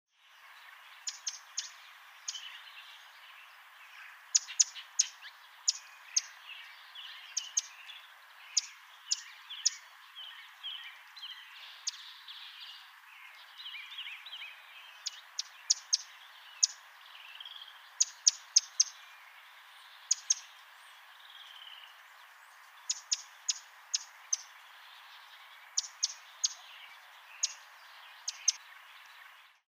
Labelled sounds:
Verdin (Auriparus flaviceps)
- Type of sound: call
- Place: Rio Grande Village, Big Bend National Park, Brewster Co., Texas, United States
- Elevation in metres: 564
- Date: 2011-06-21 09:20